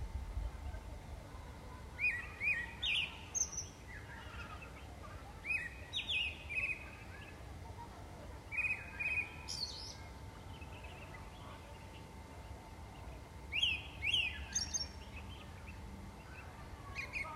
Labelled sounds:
Black-breasted Thrush (Turdus dissimilis)